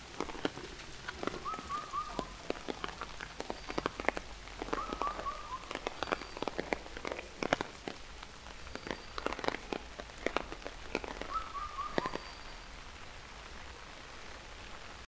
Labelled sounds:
Indian Cuckoo (Cuculus micropterus)
- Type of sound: song